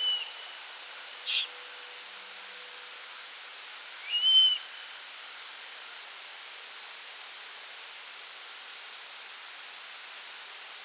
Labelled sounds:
Eurasian Stone-curlew (Burhinus oedicnemus)